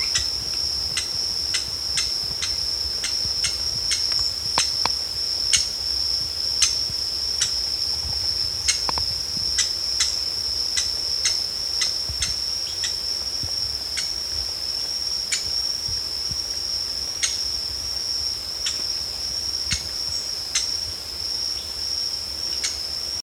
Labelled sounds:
Smoky-brown Woodpecker (Leuconotopicus fumigatus)
- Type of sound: call